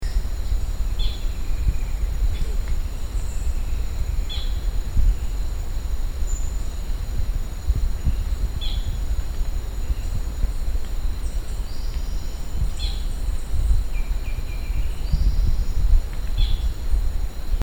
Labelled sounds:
Kinglet Manakin (Machaeropterus regulus)
- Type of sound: call
- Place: Porto Seguro, Bahia, Brazil
- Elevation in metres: 80
- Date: 2012-10-17 06:30
- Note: FNJV 29840 - Casa da Floresta